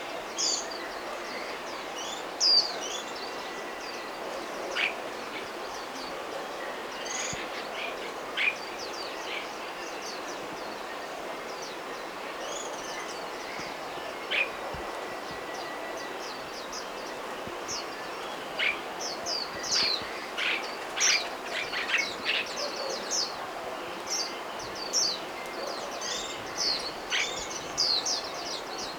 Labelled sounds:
Swinhoe's White-eye (Zosterops simplex)
- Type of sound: call